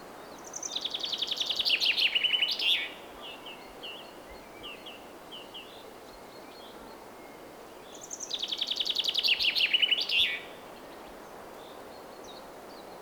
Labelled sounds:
Common Chaffinch (Fringilla coelebs)
- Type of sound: song